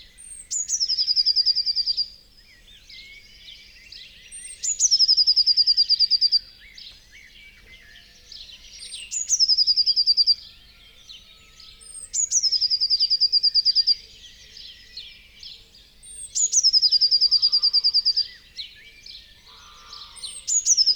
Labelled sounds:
Eurasian Blue Tit (Cyanistes caeruleus)
- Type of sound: song